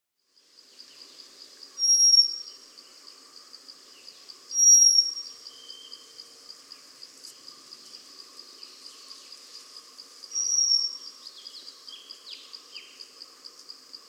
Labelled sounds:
Malabar Whistling Thrush (Myophonus horsfieldii)
- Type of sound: call
- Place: Periyar Tiger Reserve trail, Idukki County, Kerala, India
- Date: 2017-04-13 15:00